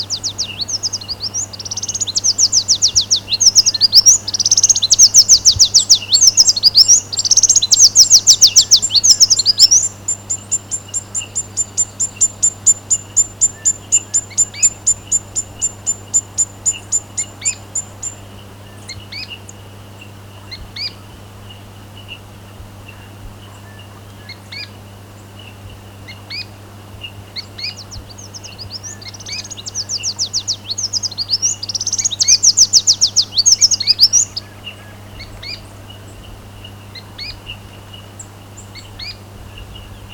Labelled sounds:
Spectacled Whitestart (Myioborus melanocephalus)
- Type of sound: song